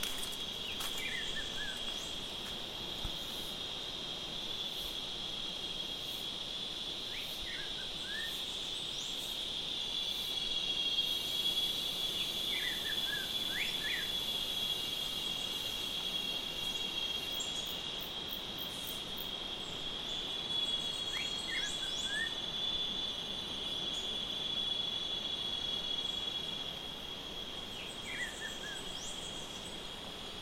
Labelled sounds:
Black-throated Grosbeak (Saltator fuliginosus)
- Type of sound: song
- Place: Alto de Bananeiras, Silva Jardim, Brazil
- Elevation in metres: 750
- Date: 2015-12-27 08:30